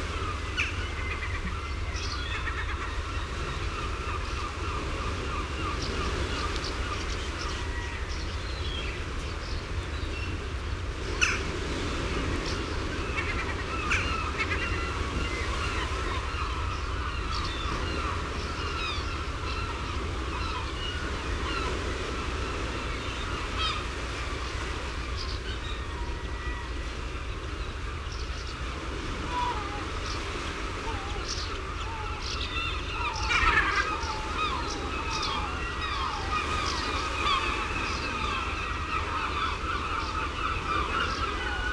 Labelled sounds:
Common House Martin (Delichon urbicum)